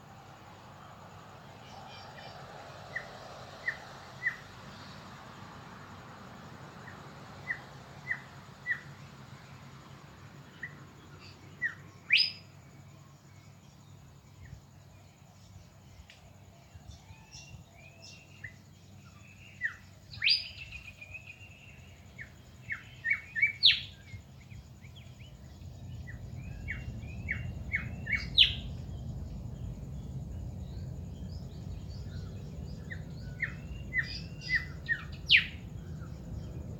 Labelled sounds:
Mangrove Golden Whistler (Pachycephala melanura)
- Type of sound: dawn song